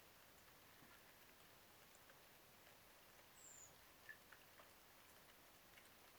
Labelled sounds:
Redwing (Turdus iliacus)
- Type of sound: flight call
- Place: Minnertsga, Waadhoeke, Friesland, Netherlands
- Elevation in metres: 0
- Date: 2021-05-01 02:00